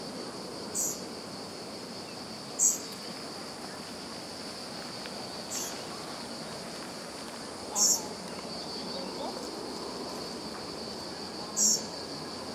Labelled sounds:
Mediterranean Flycatcher (Muscicapa tyrrhenica)
- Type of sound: call
- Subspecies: tyrrhenica
- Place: Piana, Corse-du-Sud, Corse, France
- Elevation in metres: 10
- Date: 2016-07-26 11:00
- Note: Adult or juvenile calling from trees at campsite